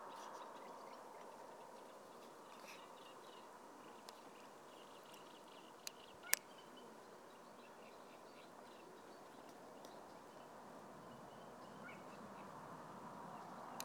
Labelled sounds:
Little Crake (Zapornia parva)
- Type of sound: song